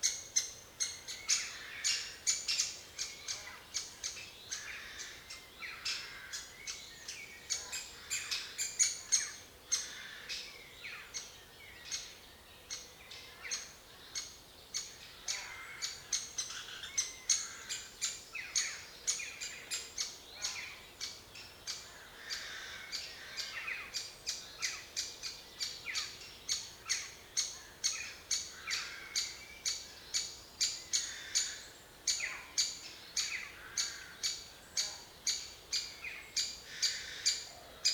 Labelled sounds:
Great Spotted Woodpecker (Dendrocopos major)